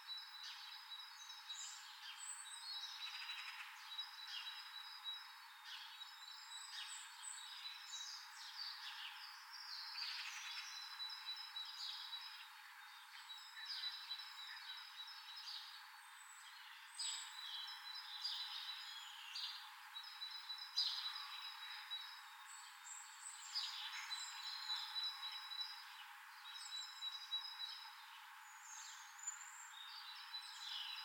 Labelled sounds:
Great Tit (Parus major)
- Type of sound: call